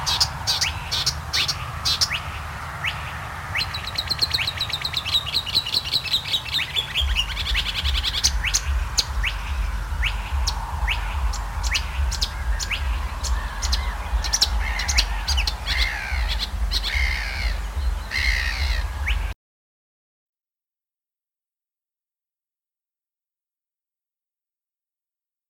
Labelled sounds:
Marsh Warbler (Acrocephalus palustris)
- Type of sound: song